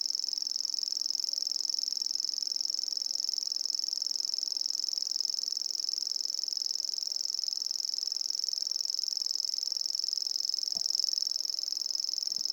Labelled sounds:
Common Grasshopper Warbler (Locustella naevia)
- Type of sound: song